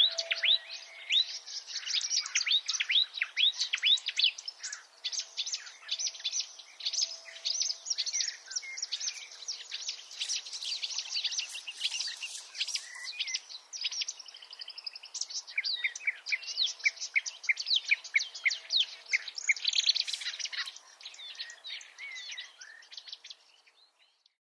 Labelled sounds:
Marsh Warbler (Acrocephalus palustris)
- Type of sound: song